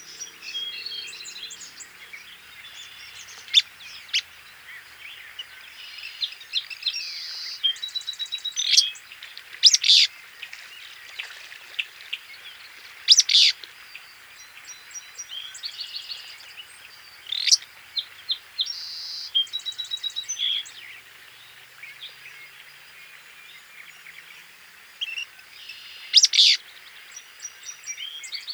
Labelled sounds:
Willow Flycatcher (Empidonax traillii)